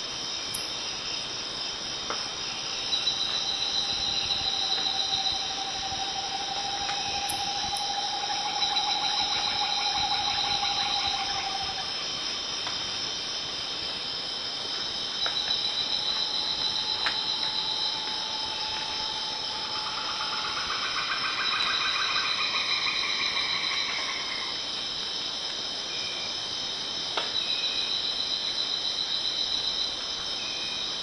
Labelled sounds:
Black-capped Screech Owl (Megascops atricapilla)
- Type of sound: song